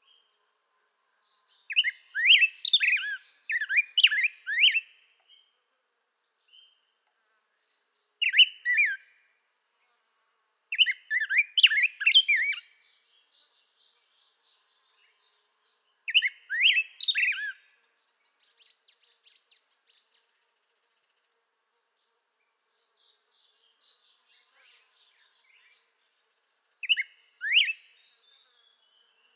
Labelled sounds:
Yellow Grosbeak (Pheucticus chrysopeplus)